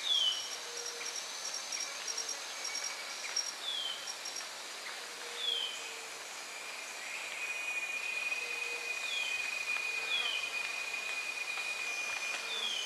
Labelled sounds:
Alagoas Antwren (Myrmotherula snowi)
- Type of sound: song